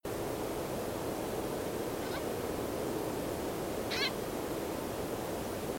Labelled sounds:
Jack Snipe (Lymnocryptes minimus)
- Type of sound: call, flight call, nocturnal flight call
- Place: Filey, North Yorkshire, England, United Kingdom
- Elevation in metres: 50
- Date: 2024-03-13 02:38